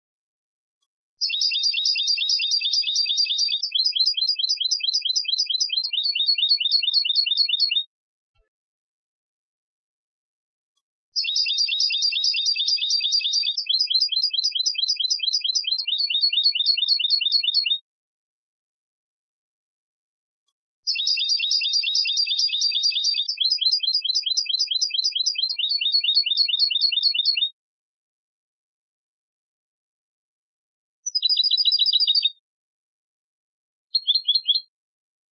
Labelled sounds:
European Goldfinch (Carduelis carduelis)
- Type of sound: song
- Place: İstanbul - Sarıyer - Emirgan İstinye, Turkey
- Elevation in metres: 80
- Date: 2017-03-07 11:30